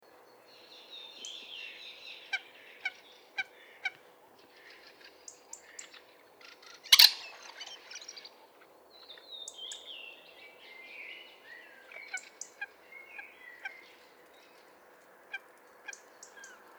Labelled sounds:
Eurasian Coot (Fulica atra)
- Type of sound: alarm call, call
- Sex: female, male
- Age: adult
- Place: Hamar, Hedmark, Norway
- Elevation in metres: 200
- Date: 2022-05-17 22:46